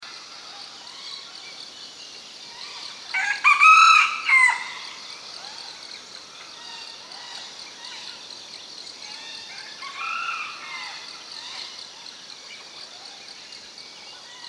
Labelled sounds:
Red Junglefowl (Gallus gallus)
- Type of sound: call
- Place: Renuka Ji, Sirmaur, Himachal Pradesh, India
- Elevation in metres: 700
- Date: 2016-10-20 12:00